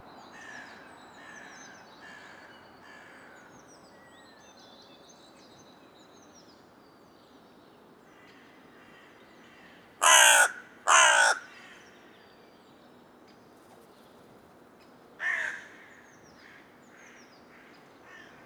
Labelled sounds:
Hooded Crow (Corvus cornix)
- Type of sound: call
- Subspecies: cornix
- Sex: male
- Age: adult
- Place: Berlin-Kreuzberg, Mariannenplatz, Germany
- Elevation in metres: 40
- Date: 2024-04-09 06:24
- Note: Hooded crows (Corvus cornix) are calling, the closest one is a male ("Ryan"). Urban park enviroment with maple, poplar, basswood and plane trees, and also some bushes and lawns. Zoom H1essential; Gain: 21 dB; NR: -12 dB; HPF: Yes; LPF: No; SNR-Quality: A (53 dB ISO /ITU). Weather: 14° C, windstill, hazy sky